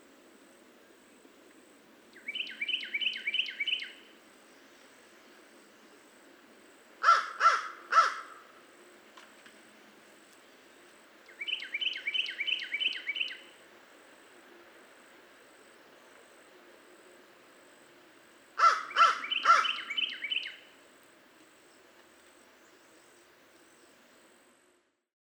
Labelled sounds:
American Crow (Corvus brachyrhynchos)
- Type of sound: call